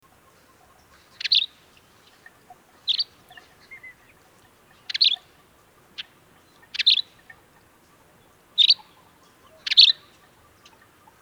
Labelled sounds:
Brown-tailed Rock Chat (Oenanthe scotocerca)
- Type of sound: song
- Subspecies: turkana
- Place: Dawa River, Ethiopia
- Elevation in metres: 750
- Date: 2015-01-05 09:00
- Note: songs from a bird perched on top of a large tree in somewhat open thornscrub